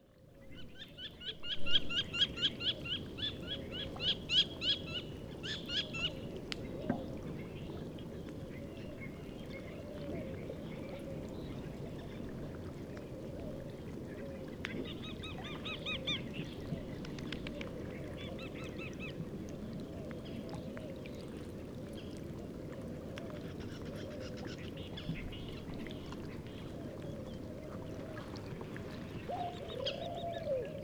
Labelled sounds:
Collared Kingfisher (Todiramphus chloris)
- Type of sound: song
- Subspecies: abyssinicus
- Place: Sabya, Jazan Province, Saudi Arabia
- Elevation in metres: 0
- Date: 2024-02-29 08:00